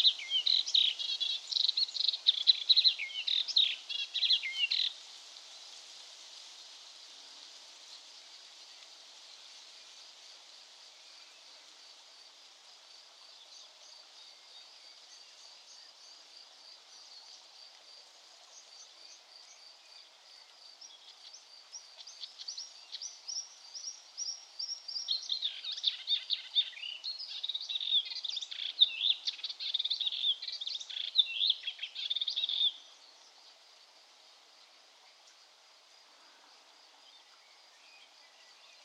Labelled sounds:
Melodious Warbler (Hippolais polyglotta)
- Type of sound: song